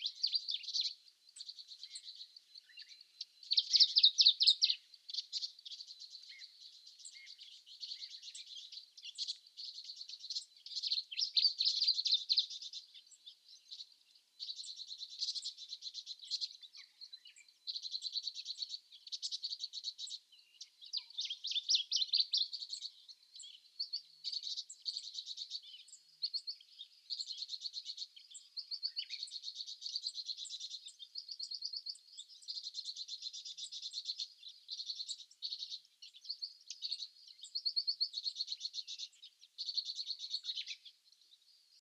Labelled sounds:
Dusky Warbler (Phylloscopus fuscatus)
- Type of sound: song